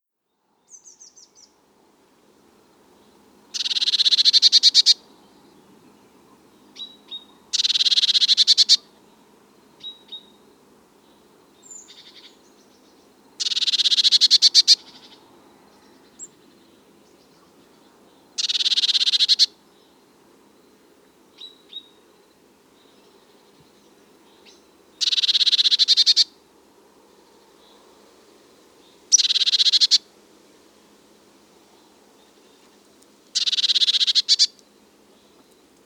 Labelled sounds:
Eurasian Blue Tit (Cyanistes caeruleus)
- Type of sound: call
- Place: Italy Grezzana, Verona, Veneto, Italy
- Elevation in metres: 480
- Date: 2012-05-27 11:00